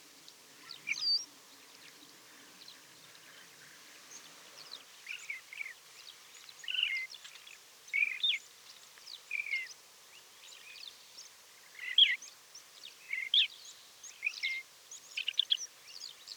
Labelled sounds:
Iberian Grey Shrike (Lanius meridionalis)